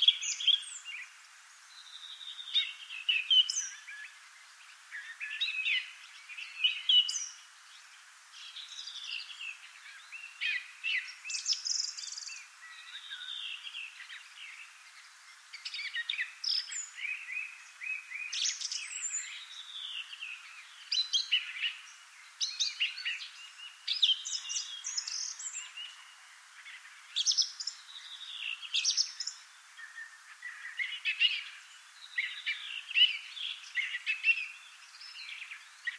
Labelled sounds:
Song Thrush (Turdus philomelos)
- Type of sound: song